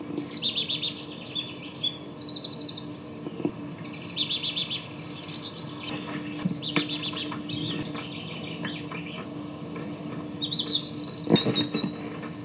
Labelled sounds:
Common Redstart (Phoenicurus phoenicurus)
- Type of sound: song
- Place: Jullouville, Manche, Normandie, France
- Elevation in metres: 90
- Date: 2015-06-15 10:00
- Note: Mâle chanteur présent tout le printemps et en couple avec une femelle de rougequeue noir. Début de chant classique suivi d'imitations (plus de 20 espèces répertoriés durant un mois)